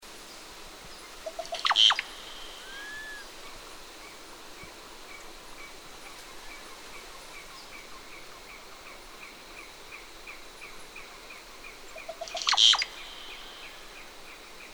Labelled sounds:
Dusky-green Oropendola (Psarocolius atrovirens)
- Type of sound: song
- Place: Bosque Shollet, Villa Rica-Oxapampa Road, Pasco, Peru
- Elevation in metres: 2100
- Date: 2011-09-28 08:00
- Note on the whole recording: natural vocalization; song from a fairly distant bird singing from the top of a tall dead tree